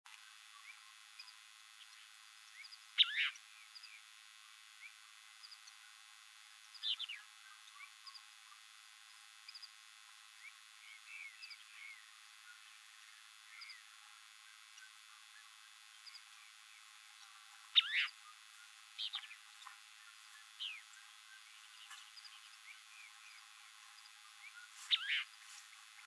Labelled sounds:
Plain-crested Elaenia (Elaenia cristata)
- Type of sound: call
- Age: adult
- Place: Patrocínio, Minas Gerais State, Brazil
- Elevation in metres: 950
- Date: 2022-09-03 08:00